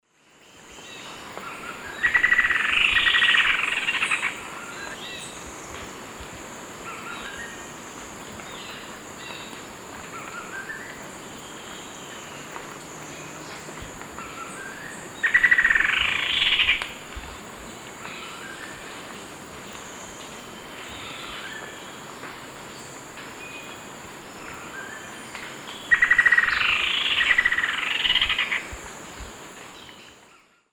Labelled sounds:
Rusty-winged Antwren (Herpsilochmus frater)
- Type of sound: duet
- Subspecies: frater
- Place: Napo: km 35 Narupa-Loreto road, Ecuador
- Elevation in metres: 1000
- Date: 1998-08-04